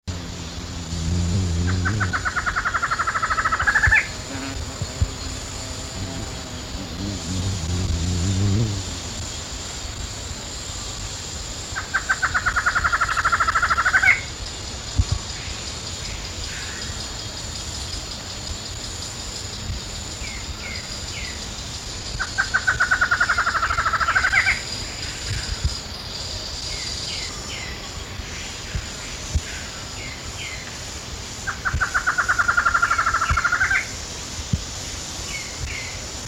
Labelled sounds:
Acre Antshrike (Thamnophilus divisorius)
- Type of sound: song
- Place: Sierra del Divisor, Divisor Campsite, Peru
- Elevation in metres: 600
- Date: 2005-08-18 06:15
- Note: Male vocalizing